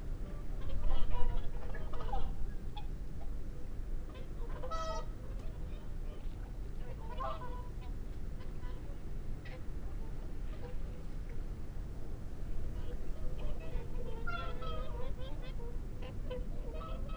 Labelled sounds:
Whooper Swan (Cygnus cygnus)